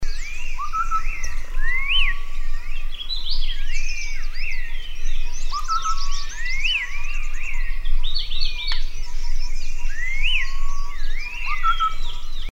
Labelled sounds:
Streak-breasted Scimitar Babbler (Pomatorhinus ruficollis)
- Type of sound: song
- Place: Eaglenest Wildlife Sanctuary, Arunachal Pradesh, India
- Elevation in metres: 2750
- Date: 2011-04-18 11:00